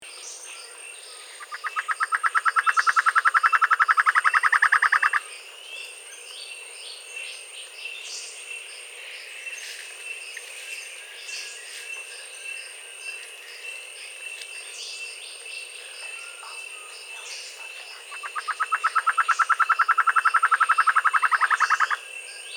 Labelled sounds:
Amazonian Antshrike (Thamnophilus amazonicus)
- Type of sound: song
- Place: Cristalino Jungle Lodge, MT, Brazil
- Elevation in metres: 250
- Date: 2009-09-19 08:00